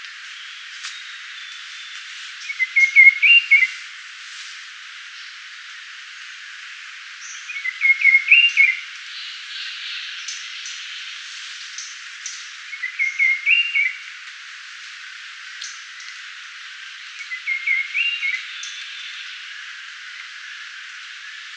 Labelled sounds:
Dapple-throat (Arcanator orostruthus)
- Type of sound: song